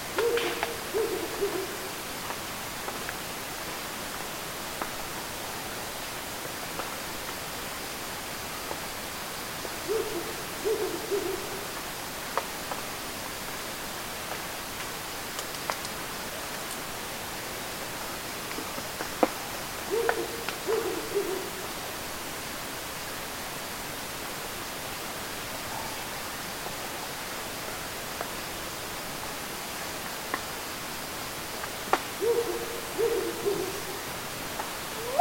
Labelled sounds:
African Wood Owl (Strix woodfordii)
- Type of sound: call